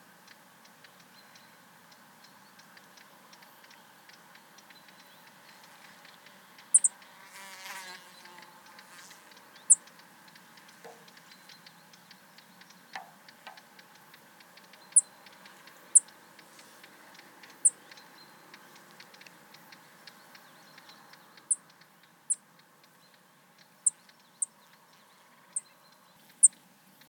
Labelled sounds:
Cirl Bunting (Emberiza cirlus)
- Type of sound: call